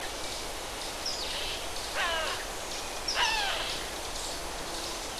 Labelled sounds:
Cooper's Hawk (Accipiter cooperii)
- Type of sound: call
- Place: Floripondio road, Volcan de Nieve, Jalisco 2400 -, Mexico
- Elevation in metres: 2600
- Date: 2002-03-24 18:00